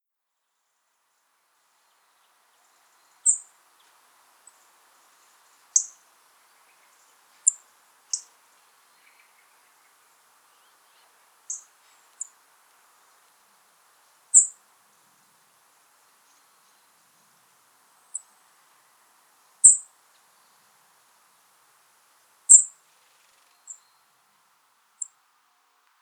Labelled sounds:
European Robin (Erithacus rubecula)
- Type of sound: flight call, nocturnal flight call
- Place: Arnhem, Arnhem, Gelderland, Netherlands
- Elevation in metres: 10
- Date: 2019-10-03 01:00